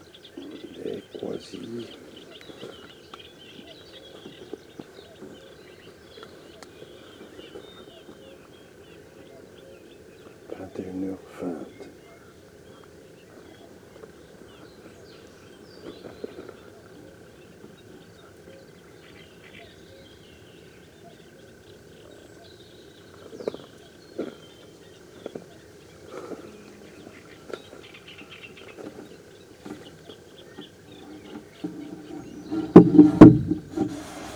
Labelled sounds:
European Nightjar (Caprimulgus europaeus)
- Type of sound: song
- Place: Bautzen (near Elsterheide), Saxony, Germany
- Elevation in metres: 120
- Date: 2023-05-26 21:30